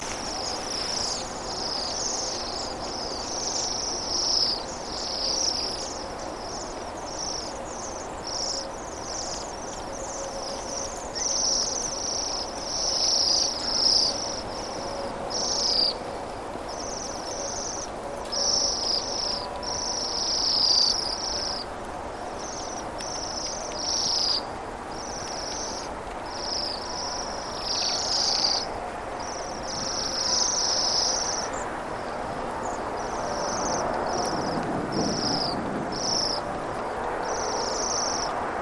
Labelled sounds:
Bohemian Waxwing (Bombycilla garrulus)
- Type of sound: song
- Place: United States Colby College, Waterville, Kennebec County, Maine, United States
- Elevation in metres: 70
- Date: 2012-12-24 13:00